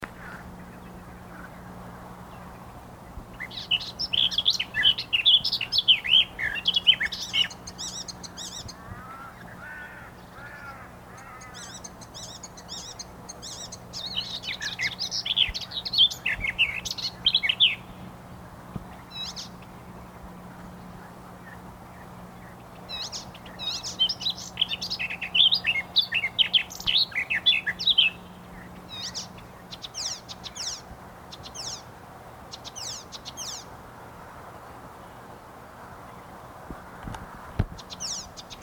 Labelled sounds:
Garden Warbler (Sylvia borin)
- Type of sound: song
- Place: Herten, Roermond, Limburg, Netherlands
- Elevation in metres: 20
- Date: 2017-06-26 07:54
- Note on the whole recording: There was some wind. The recording is not modified. There are two birds closely to each other singing. They are hiding in the bush between one and three meters from the ground. I have the impression that a Garden Warbler (Sylvia borin) and a Icterine Warbler (Hippolais icterina) are singing. The birds were at approximately 5 meters distance from me